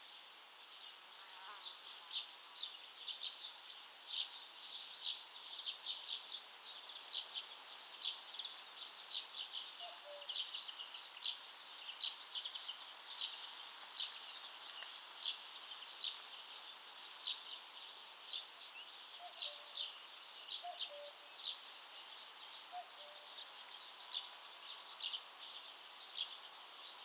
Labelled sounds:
Eurasian Tree Sparrow (Passer montanus)